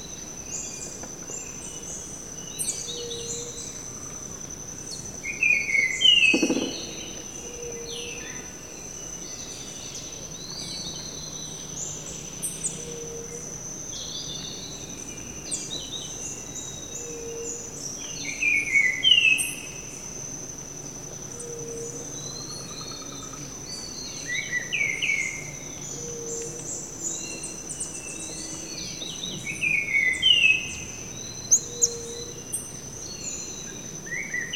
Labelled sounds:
Slate-colored Grosbeak (Saltator grossus)
- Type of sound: song